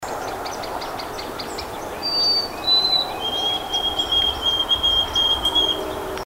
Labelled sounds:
White-throated Sparrow (Zonotrichia albicollis)
- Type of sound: call, song
- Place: Kyker Bottoms Wildlife Refuge, Maryville, Tennessee, United States
- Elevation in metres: 150
- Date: 2011-11-02